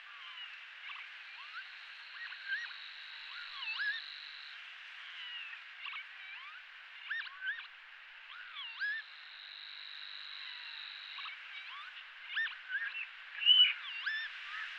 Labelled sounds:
Northern Lapwing (Vanellus vanellus)
- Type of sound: song
- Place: Observatoire de la Réserve Naturelle de l'Estuaire de la Seine (near Gonfreville-l'Orcher), Seine-Maritime, Normandie, France
- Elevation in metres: 10
- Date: 2022-04-26 20:23